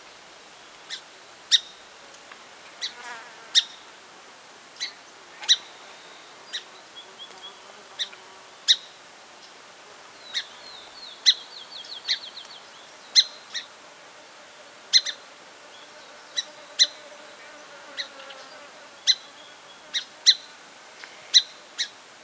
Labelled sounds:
Song Sparrow (Melospiza melodia)
- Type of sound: call